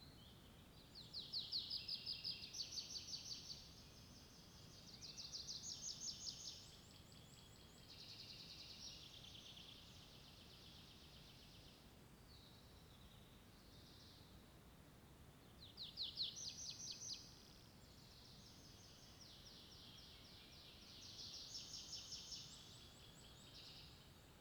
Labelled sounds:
Tree Pipit (Anthus trivialis)
- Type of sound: song